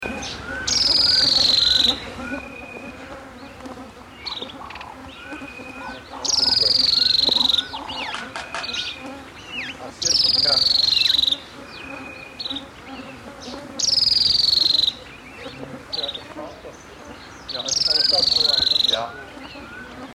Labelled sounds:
Namaqua Warbler (Phragmacia substriata)
- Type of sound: song
- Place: Augrabies Falls National Park, Northern Cape, South Africa
- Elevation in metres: 553
- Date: 2003-09-18